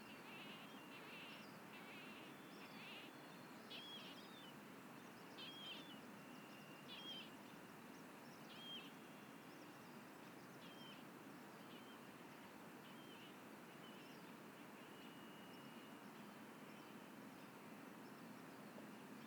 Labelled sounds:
Marbled Murrelet (Brachyramphus marmoratus)